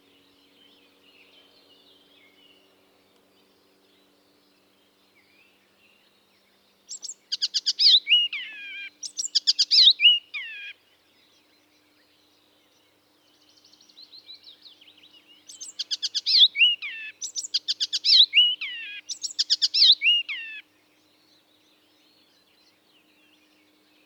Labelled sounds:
Icterine Warbler (Hippolais icterina)
- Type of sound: song